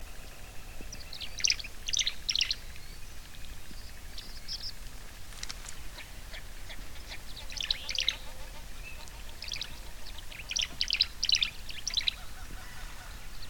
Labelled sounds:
Tree Swallow (Tachycineta bicolor)
- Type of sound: call
- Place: Sequoyah NWR, OK, United States
- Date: 1998-03-20 07:00
- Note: ID certainty 100%. (Archiv. tape 75 side A track 20 seq. A)